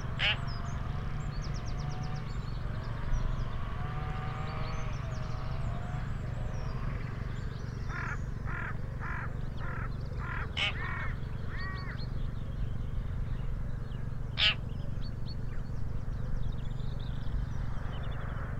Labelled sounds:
Eurasian Magpie (Pica pica)
- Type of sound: call